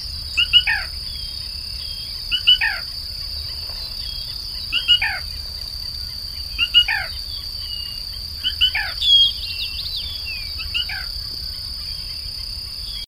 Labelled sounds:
Black Rail (Laterallus jamaicensis)
- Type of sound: song